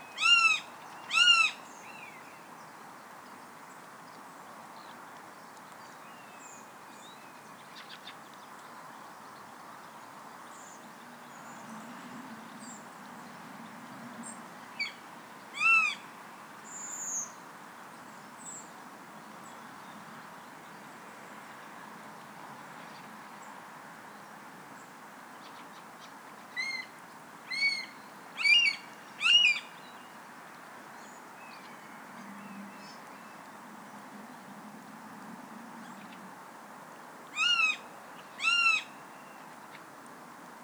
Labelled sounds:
Common Buzzard (Buteo buteo)
- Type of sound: call